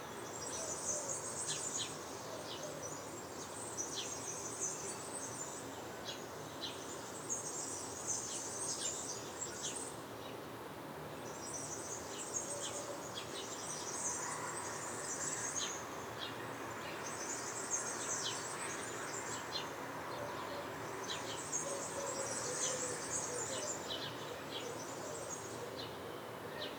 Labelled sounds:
European Serin (Serinus serinus)
- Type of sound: song